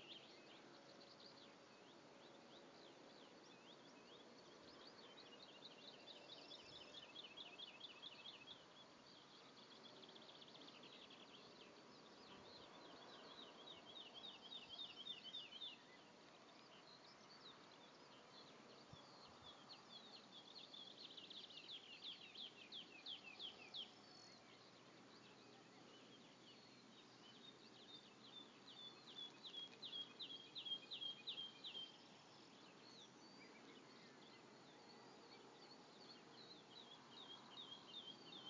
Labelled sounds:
Woodlark (Lullula arborea)
- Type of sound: song